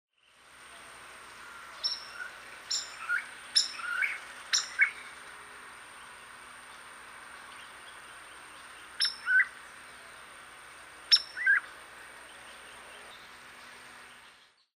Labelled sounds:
Groove-billed Ani (Crotophaga sulcirostris)
- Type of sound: flight call
- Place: Santa Ana National Wildlife Refuge, Texas, United States
- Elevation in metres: 30
- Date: 2015-05-12 13:35
- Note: I heard these calls as a pair flew into a tree, one after another, possiby calls from the flying bird each time